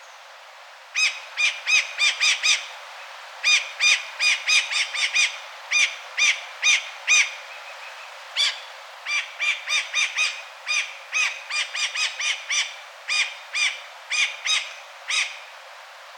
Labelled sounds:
Northern Mountain Cacique (Cacicus leucoramphus)
- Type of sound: call
- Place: Napo, Guacamayos ridge, Ecuador
- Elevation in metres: 2300
- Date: 2002-11-18 00:00